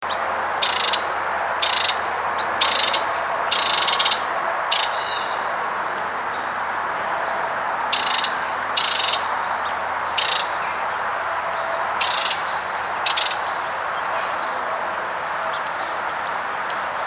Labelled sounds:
Carolina Wren (Thryothorus ludovicianus)
- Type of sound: call
- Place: Valley Forge National Historical Park, Montgomery County, Pennsylvania, United States
- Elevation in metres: 60
- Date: 2019-11-18 12:55